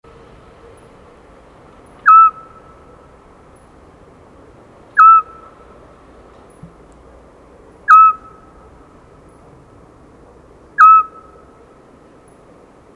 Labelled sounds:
Eurasian Scops Owl (Otus scops)
- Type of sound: song
- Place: Palazzolo sull'Oglio, Provincia di Brescia, Lombardia, Italy
- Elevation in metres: 170
- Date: 2016-04-12 21:30